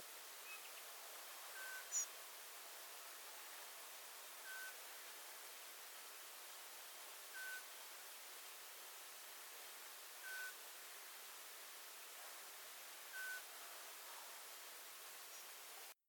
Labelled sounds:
Spotted Flycatcher (Muscicapa striata)
- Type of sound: nocturnal flight call
- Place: Solsonès (near Solsona), Lleida, Catalunya, Spain
- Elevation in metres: 700
- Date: 2022-05-18 02:30
- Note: Recorded using Sennheiser me 66 set up for NOCMIG night recording. Suburban habitat with groves and some fields